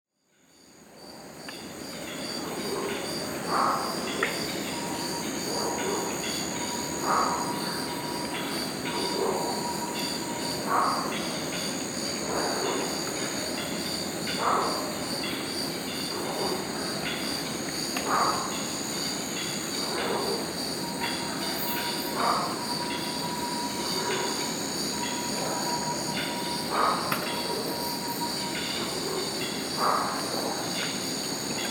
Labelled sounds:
Hylarana mortenseni
- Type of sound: advertisement call
- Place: near Haew Suwat Waterfall, Khao Yai National Park, Thailand
- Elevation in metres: 650
- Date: 2016-04-26 21:00